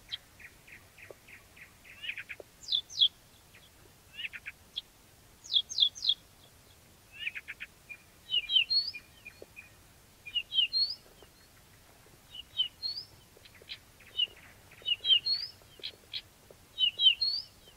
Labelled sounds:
Blyth's Reed Warbler (Acrocephalus dumetorum)